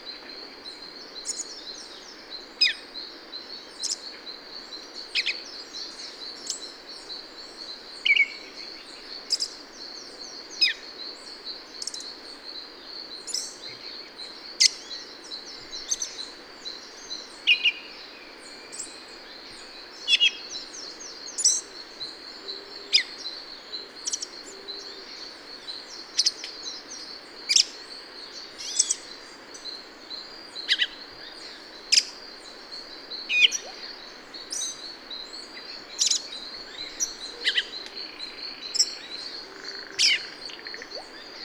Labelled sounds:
Black-hooded Thrush (Turdus olivater)
- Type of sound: song